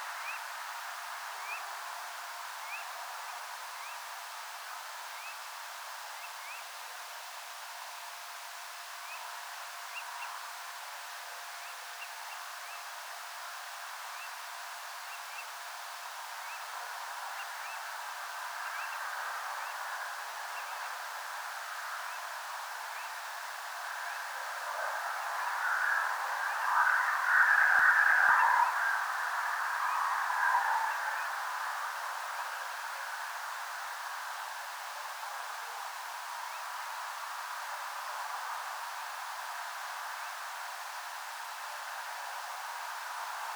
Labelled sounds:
Red Knot (Calidris canutus)